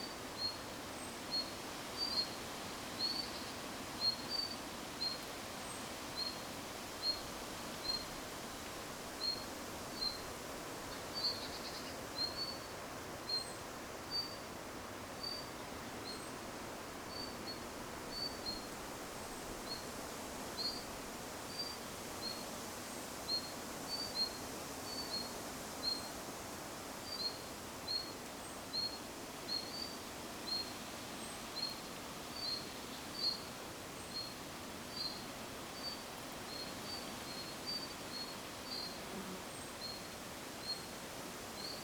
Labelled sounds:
Thrush Nightingale (Luscinia luscinia)
- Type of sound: call